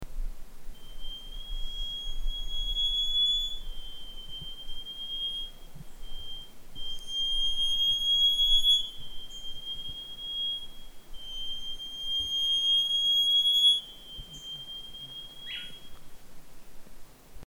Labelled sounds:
Black-and-gold Cotinga (Lipaugus ater)
- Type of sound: song
- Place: Pico da Caledônia, Nova Friburgo, RJ, Brazil
- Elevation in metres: 1800
- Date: 2019-06-09 07:30